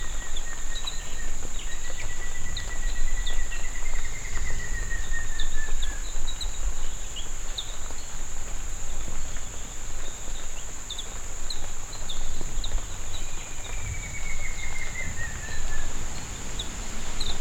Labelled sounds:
Ivory-billed Woodcreeper (Xiphorhynchus flavigaster)
- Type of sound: song
- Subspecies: flavigaster
- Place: La Soledad, Oaxaca, Mexico
- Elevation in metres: 1500
- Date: 2007-05-26 13:30